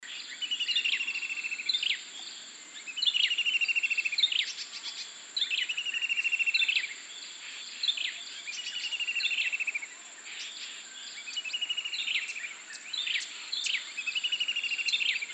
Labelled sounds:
White-throated Kingfisher (Halcyon smyrnensis)
- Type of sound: song
- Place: North Siberut, Kepulauan Mentawai, West Sumatra, Indonesia
- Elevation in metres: 50
- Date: 2019-08-23 07:54